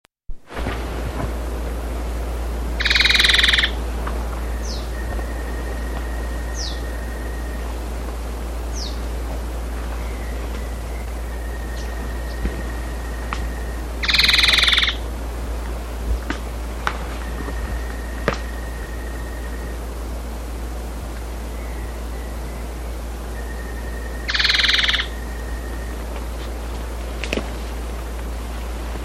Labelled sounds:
Trilling Tapaculo (Scytalopus parvirostris)
- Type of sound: alarm call
- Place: Below Abra Malaga towards San Luiz, Peru
- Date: 2004-10-25